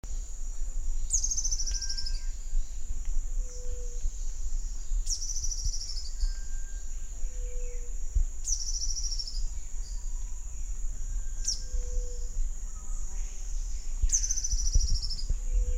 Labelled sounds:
Ornate Stipplethroat (Epinecrophylla ornata)
- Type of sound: song
- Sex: male
- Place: Itaituba, Para, Brazil
- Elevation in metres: 180
- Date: 2011-12-03 12:30